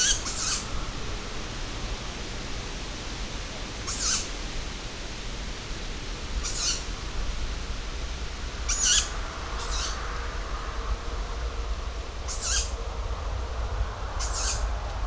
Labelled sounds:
Tawny Owl (Strix aluco)
- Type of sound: begging call